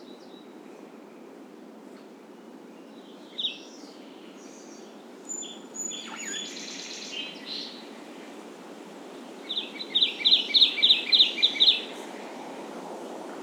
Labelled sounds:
Kentucky Warbler (Geothlypis formosa)
- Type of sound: song